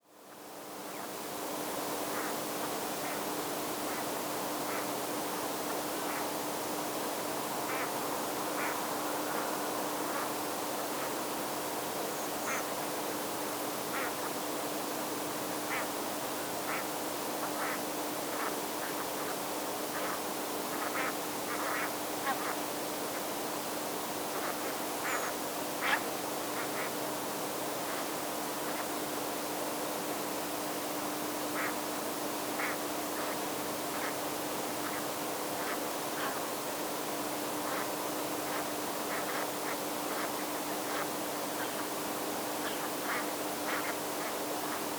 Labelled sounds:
Brant Goose (Branta bernicla)
- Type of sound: nocturnal flight call
- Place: Tartu, Tartu City, Tartu maakond, Estonia
- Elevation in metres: 70
- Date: 2023-10-18 01:30